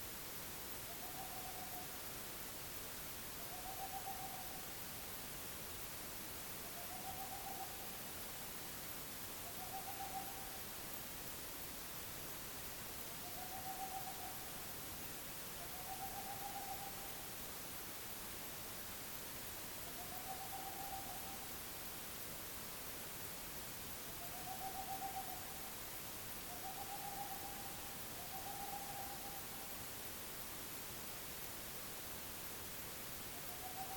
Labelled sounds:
Boreal Owl (Aegolius funereus)